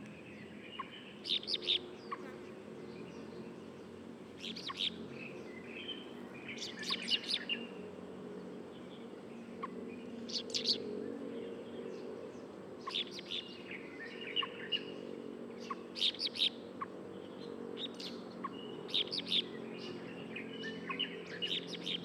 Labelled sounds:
Black Bulbul (Hypsipetes leucocephalus)
- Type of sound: song